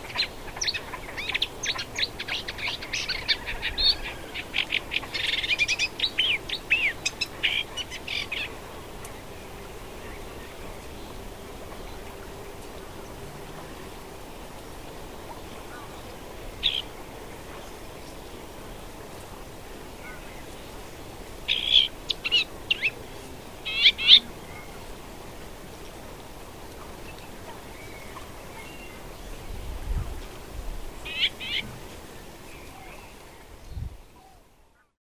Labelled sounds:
Eurasian Reed Warbler (Acrocephalus scirpaceus)